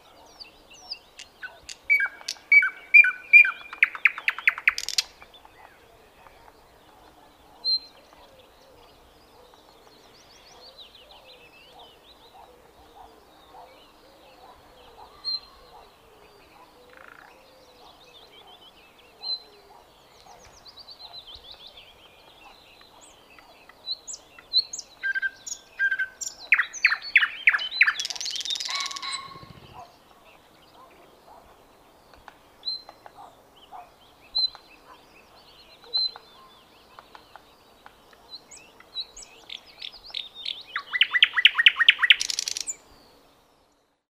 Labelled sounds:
Thrush Nightingale (Luscinia luscinia)
- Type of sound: song